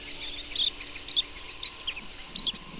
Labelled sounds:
Least Sandpiper (Calidris minutilla)
- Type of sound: call
- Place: Morrocoy NP, Falcon, Venezuela
- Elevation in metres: 0
- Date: 2000-08-10 10:00
- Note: ID certainty 100%. (Archiv. tape 116 side A track 15 seq. A)